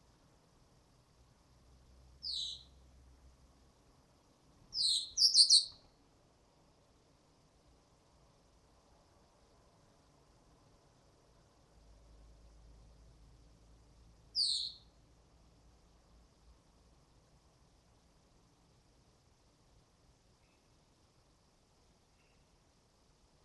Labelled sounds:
Blue Whistling Thrush (Myophonus caeruleus)
- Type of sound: call